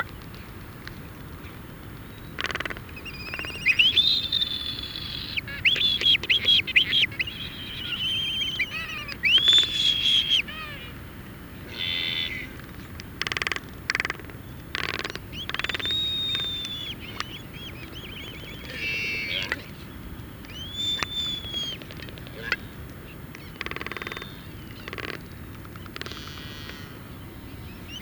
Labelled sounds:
Black-footed Albatross (Phoebastria nigripes)
- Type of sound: call